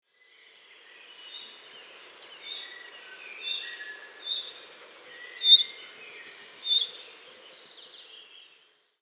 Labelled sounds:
Red-breasted Flycatcher (Ficedula parva)
- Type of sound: call
- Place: Borgholm Municipality, Kalmar County, Sweden
- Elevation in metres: 0
- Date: 2022-05-23 17:00